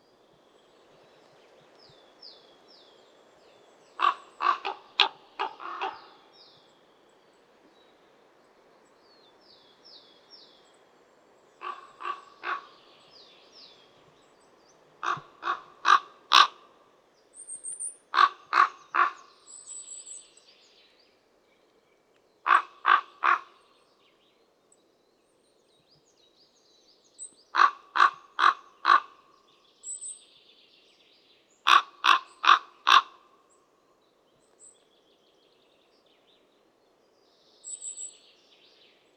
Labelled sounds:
Northern Raven (Corvus corax)